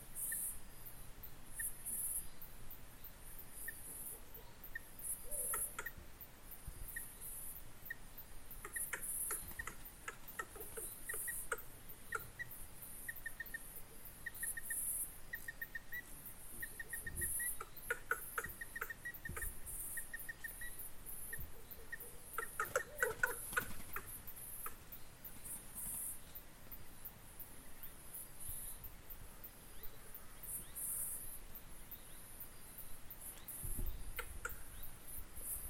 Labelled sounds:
Andean Motmot (Momotus aequatorialis)